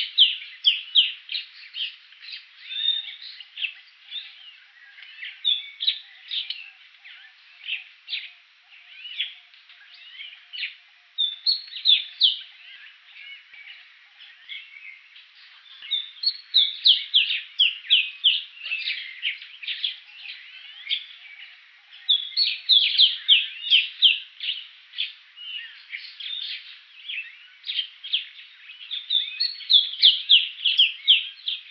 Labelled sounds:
Splendid Sunbird (Cinnyris coccinigastrus)
- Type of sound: song